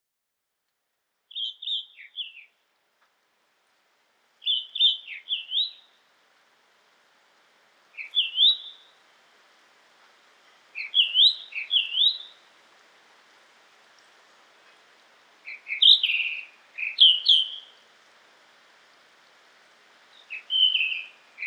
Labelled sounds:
Tropical Mockingbird (Mimus gilvus)
- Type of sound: song
- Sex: male
- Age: adult
- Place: Ocean Breeze Hotel, Bonaire, Netherlands
- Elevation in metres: 0
- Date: 2021-08-02 05:53